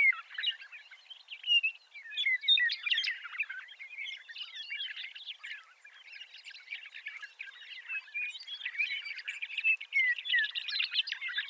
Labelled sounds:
Western Meadowlark (Sturnella neglecta)